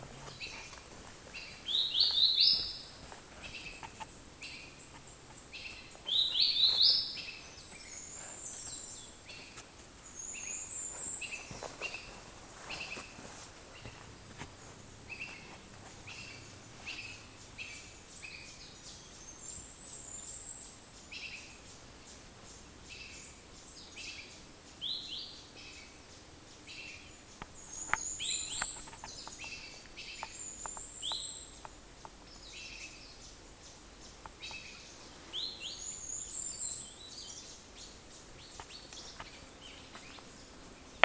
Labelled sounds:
Grey-headed Canary-flycatcher (Culicicapa ceylonensis)
- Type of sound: song
- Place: Gunung Welirang Java, Indonesia
- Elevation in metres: 2500
- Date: 2018-10-16 12:00